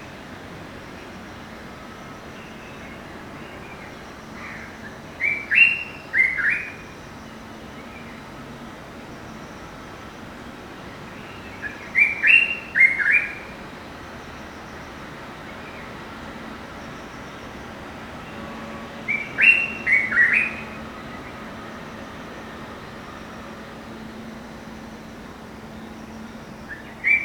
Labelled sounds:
Dark-capped Bulbul (Pycnonotus tricolor)
- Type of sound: song